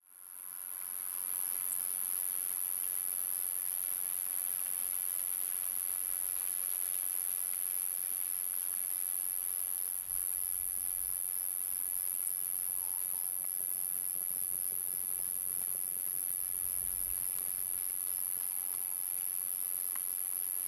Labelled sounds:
Large Conehead (Ruspolia nitidula)
- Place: Arrondissement d'Arles (near Saintes-Maries-de-la-Mer), Bouches-du-Rhône, Provence-Alpes-Côte d'Azur, France
- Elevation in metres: 0
- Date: 2021-09-13 21:10